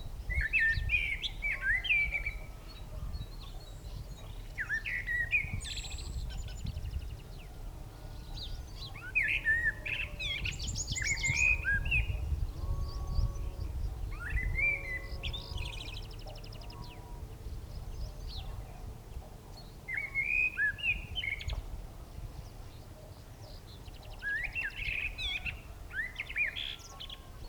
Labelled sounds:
Common Blackbird (Turdus merula)
- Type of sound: song